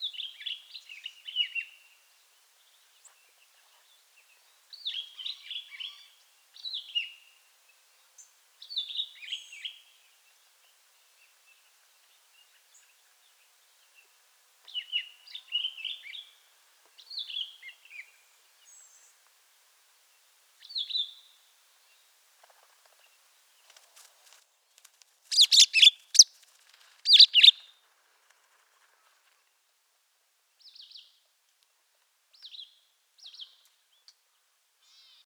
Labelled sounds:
Townsend's Solitaire (Myadestes townsendi)
- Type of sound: song